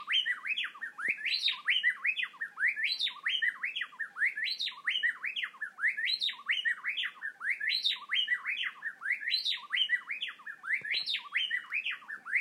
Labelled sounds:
Plain-tailed Wren (Pheugopedius euophrys)
- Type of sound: call
- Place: Zuro loma, Nono, Quito, Pichincha, Ecuador
- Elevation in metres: 3200
- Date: 2020-03-07 10:00